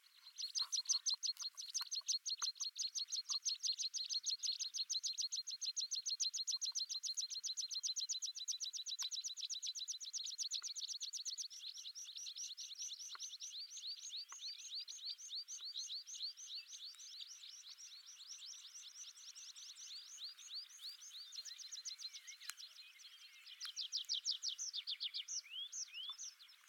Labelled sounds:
Water Pipit (Anthus spinoletta)
- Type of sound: song
- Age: adult
- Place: Śnieżnik (mountain peak), Kłodzko County, Lower Silesian Voivodeship, Poland
- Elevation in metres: 1400
- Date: 2023-06-05 06:40
- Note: alpine zone, flight song